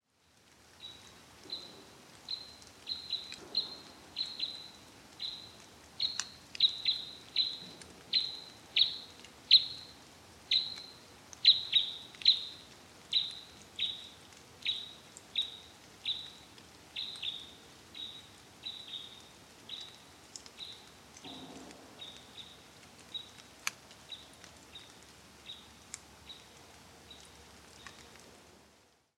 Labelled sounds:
Red Crossbill (Loxia curvirostra)
- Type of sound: flight call
- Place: Stor-Bränntjärnmyran, Vindeln Municipality, Västerbottens län, Sweden
- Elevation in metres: 220
- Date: 2023-09-18 09:00